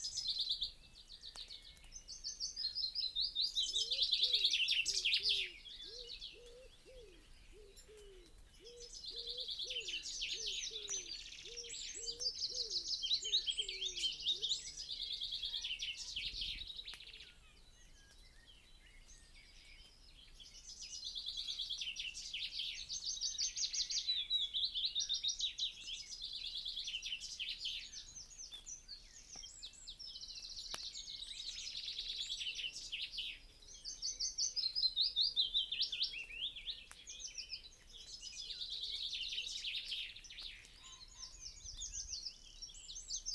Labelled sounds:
Common Chaffinch (Fringilla coelebs)
- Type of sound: song